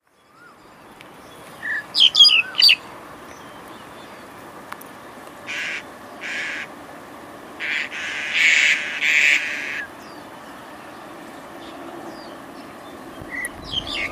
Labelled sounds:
Black-collared Starling (Gracupica nigricollis)
- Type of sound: call, song
- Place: Hong Kong, North District, New Territories, China
- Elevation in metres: 0
- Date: 2018-04-01 10:00